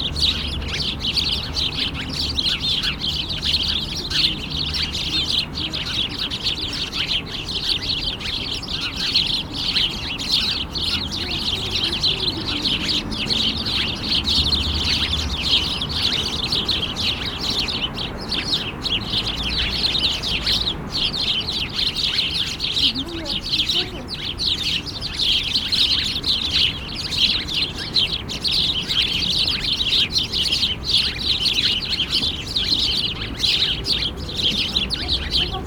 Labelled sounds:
House Sparrow (Passer domesticus)
- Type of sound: choral singing